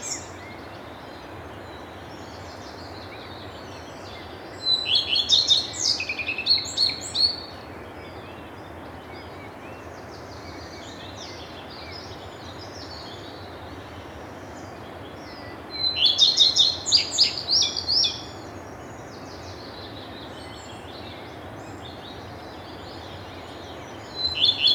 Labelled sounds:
Common Redstart (Phoenicurus phoenicurus)
- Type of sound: song